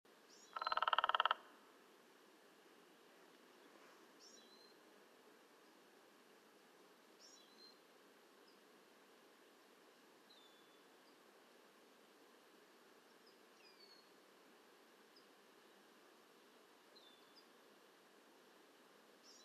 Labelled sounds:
Nuttall's Woodpecker (Dryobates nuttallii)
- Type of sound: call, drumming
- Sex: male
- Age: adult
- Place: Mike's Sky Rancho, Sierra San Pedro Martir, Baja California, Mexico
- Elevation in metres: 1200
- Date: 2021-05-18 09:26
- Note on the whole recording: male in a dead cottonwood with broken off tops, drumming from a half meter, 4 cm diameter snag near the top and, less often, from the main broken off trunk, right at the top edge; different from recorded earlier; drums widely spaced, especially at the start, and louder later on; whicker series at 5:25, seemingly directed at another bird flying by, and at 10:50; drums louder after 7:05; interval shortened at 16:06 for two more whinnies (but noisy stream, bad mic handling)